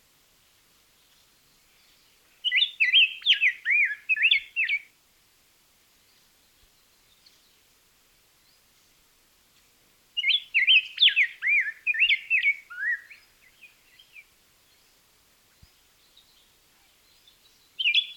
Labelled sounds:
Black-backed Grosbeak (Pheucticus aureoventris)
- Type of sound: Song